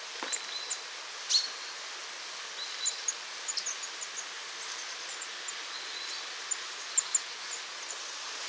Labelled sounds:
Short-toed Treecreeper (Certhia brachydactyla)
- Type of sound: flight call
- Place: Dampierre-en-Yvelines, Yvelines, Île-de-France, France
- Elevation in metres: 100
- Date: 2020-01-25 09:00